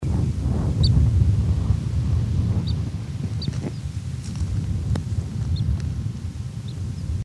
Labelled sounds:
Little Stint (Calidris minuta)
- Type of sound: flight call
- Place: Tipperne, Denmark
- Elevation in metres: 0
- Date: 1982-07-26